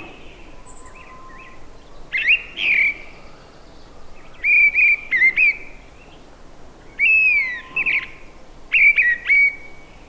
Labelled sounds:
Grey-winged Blackbird (Turdus boulboul)
- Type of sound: song